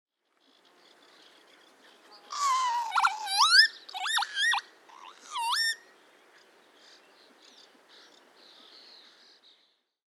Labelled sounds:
Northern Lapwing (Vanellus vanellus)
- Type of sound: song
- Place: Sala Municipality, Västmanland County, Sweden
- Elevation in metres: 60
- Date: 2022-06-05 07:30